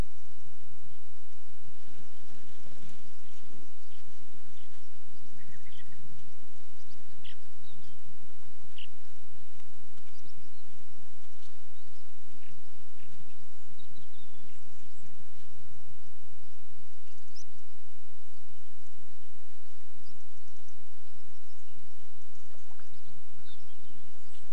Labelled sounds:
Pectoral Sandpiper (Calidris melanotos)
- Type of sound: flight call
- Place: Tacumshane, Wexford, County Wexford, Ireland
- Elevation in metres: 0
- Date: 2022-09-20 07:08